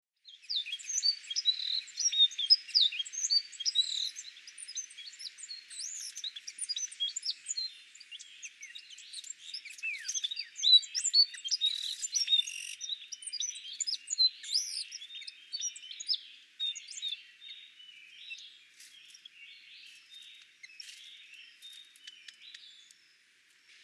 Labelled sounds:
Timberline Wren (Thryorchilus browni)
- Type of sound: song
- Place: Providencia road, Cerro de la Muerte, San José, Costa Rica
- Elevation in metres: 2800
- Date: 2010-03-18 14:10